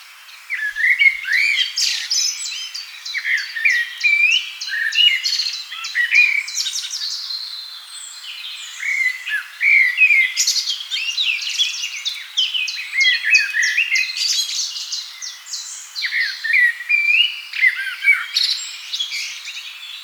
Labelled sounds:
Common Blackbird (Turdus merula)
- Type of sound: song
- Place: Arrondissement de Poitiers (near Fontaine-le-Comte), Vienne, Nouvelle-Aquitaine, France
- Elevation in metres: 130
- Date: 2023-04-30 14:45